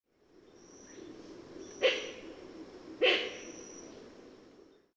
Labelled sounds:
Barking Imperial Pigeon (Ducula latrans)
- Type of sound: call
- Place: Vunisea - Namara Road, Kadavu, Fiji
- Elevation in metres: 100
- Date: 2012-06-28 13:24
- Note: Possibly alarm or alert call.Bird aware of my presencecalling from top strata of a patch of secondary forest. Recording Equipment: Telinga Pro 7 Stereo Dat Mic, Sound Devices 702